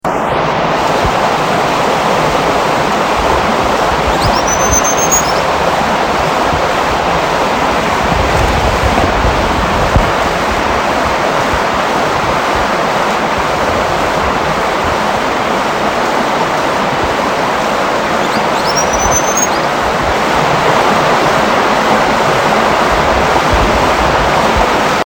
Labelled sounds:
Hazel-fronted Pygmy Tyrant (Pseudotriccus simplex)
- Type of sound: call
- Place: Rocotal, Manu Road, Cusco, Peru
- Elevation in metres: 1910